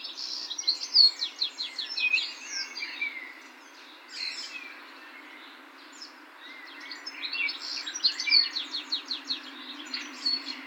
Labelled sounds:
European Goldfinch (Carduelis carduelis)